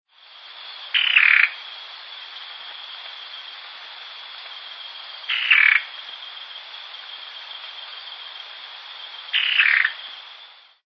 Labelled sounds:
Ochre-faced Tody-Flycatcher (Poecilotriccus plumbeiceps)
- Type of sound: song
- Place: Acambuco, Tartagal, Salta, Argentina
- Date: 2005-03-23